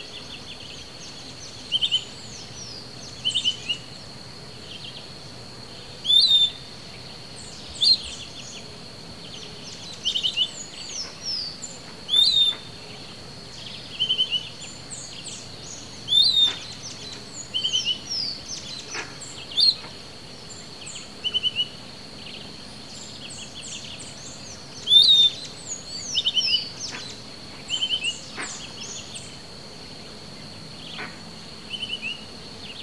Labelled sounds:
Piratic Flycatcher (Legatus leucophaius)
- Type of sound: song